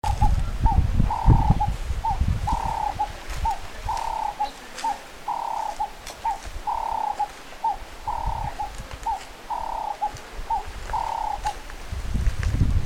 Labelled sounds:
Ring-necked Dove (Streptopelia capicola)
- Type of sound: song
- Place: Chobe, North-West District, Botswana
- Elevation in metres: 950
- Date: 2017-11-05 09:30